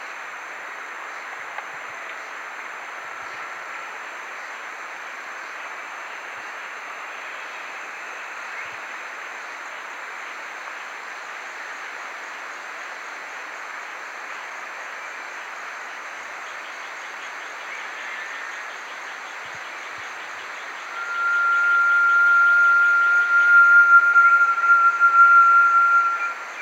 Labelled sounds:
Brazilian Tinamou (Crypturellus strigulosus)
- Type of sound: song